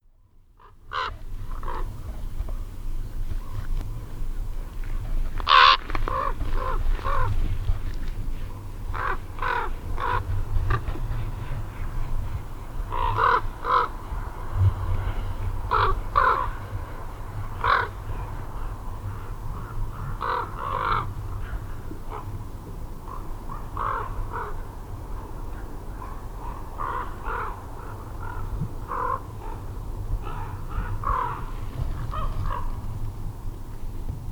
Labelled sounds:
Northern Raven (Corvus corax)
- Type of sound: call
- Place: Tarvaala, Laukaa, Central Finland, Finland
- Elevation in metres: 90
- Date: 2015-03-22 07:00